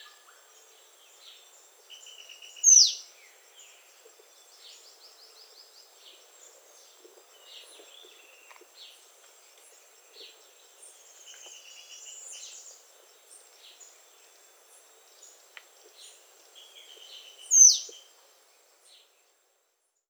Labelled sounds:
Greenish Elaenia (Myiopagis viridicata)
- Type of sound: call